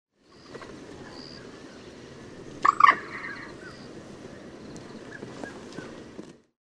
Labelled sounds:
Common Moorhen (Gallinula chloropus)
- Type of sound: call
- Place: Ladysmith area, Kwazulu-Natal, South Africa
- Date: 2014-10-26 17:00